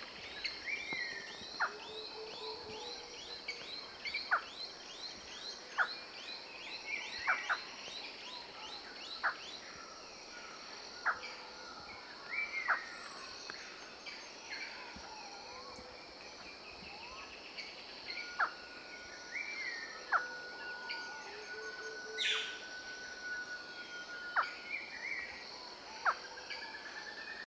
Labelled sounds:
White-shouldered Antshrike (Thamnophilus aethiops)
- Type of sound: call